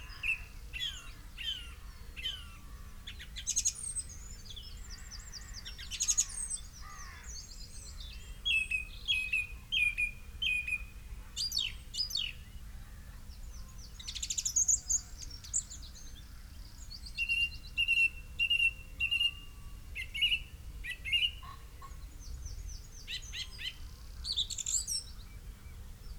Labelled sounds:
Song Thrush (Turdus philomelos)
- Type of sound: song